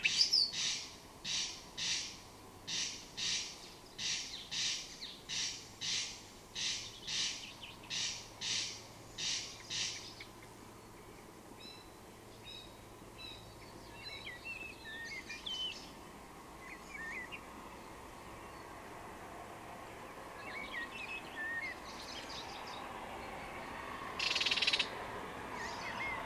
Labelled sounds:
Barred Warbler (Curruca nisoria)
- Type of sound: song